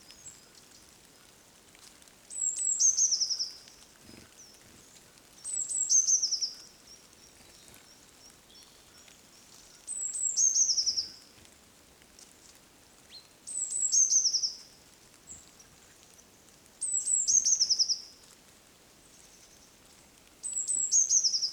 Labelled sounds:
Eurasian Blue Tit (Cyanistes caeruleus)
- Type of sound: song